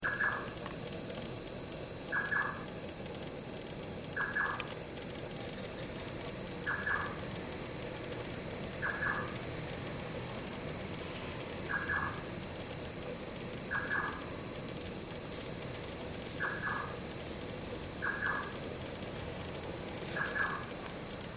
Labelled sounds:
Philippine Nightjar (Caprimulgus manillensis)
- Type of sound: song
- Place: Philippines
- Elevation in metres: 20
- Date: 2015-02-01 00:00
- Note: I've been hearing this call mostly after 10pm. I thought it was an owl but I've listened to the call of many Philippino owls and I haven't recognized "mine". So this is a cry for help! :-) Many thanks in advance Cris